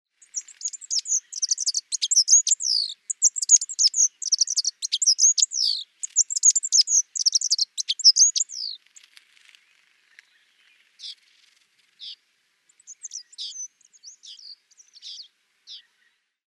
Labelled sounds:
Straw-tailed Whydah (Vidua fischeri)
- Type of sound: call, song
- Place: South of Yabello, Ethiopia
- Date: 2015-12-15 16:00